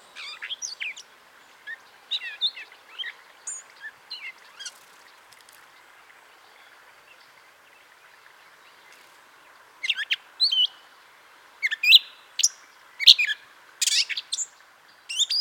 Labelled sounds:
Grey Catbird (Dumetella carolinensis)
- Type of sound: song